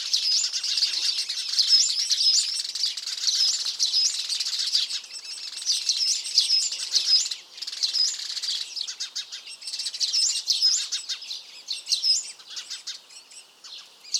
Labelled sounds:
Spanish Sparrow (Passer hispaniolensis)